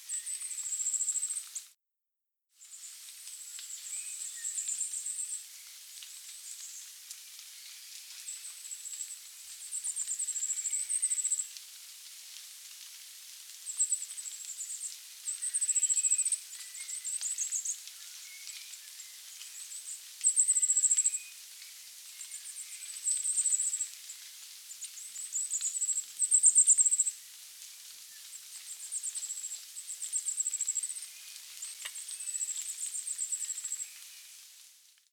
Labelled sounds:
Goldcrest (Regulus regulus)
- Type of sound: call